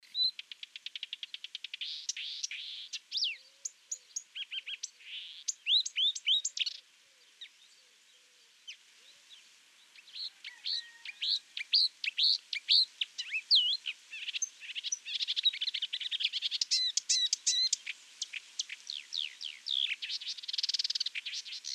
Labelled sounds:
Marsh Warbler (Acrocephalus palustris)
- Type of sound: song
- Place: Geuldal - Mechelen tot Epen, Netherlands
- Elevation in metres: 114
- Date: 2010-06-16 09:30
- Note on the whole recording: Same individual as XC56265